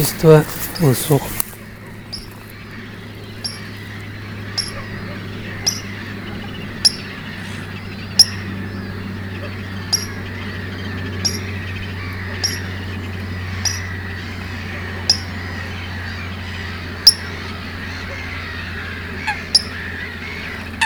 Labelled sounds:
Eurasian Coot (Fulica atra)